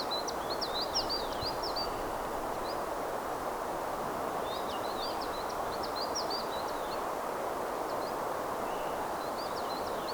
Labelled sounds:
Common Chiffchaff (Phylloscopus collybita)
- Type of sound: song